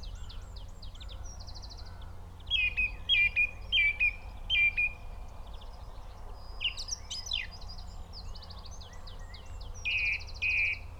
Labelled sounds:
Song Thrush (Turdus philomelos)
- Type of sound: song